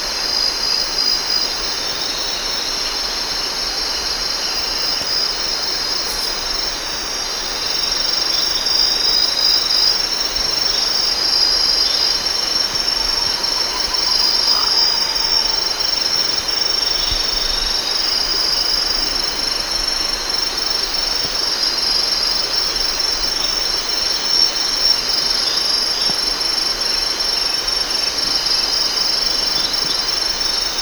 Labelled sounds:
Rufescent Screech Owl (Megascops ingens)